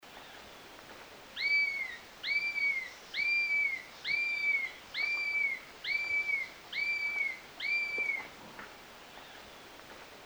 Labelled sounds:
Rufous Mourner (Rhytipterna holerythra)
- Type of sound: call
- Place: Rio Bravo Research Area, Orange Walk Dist., Belize
- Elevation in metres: 100
- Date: 1994-02-18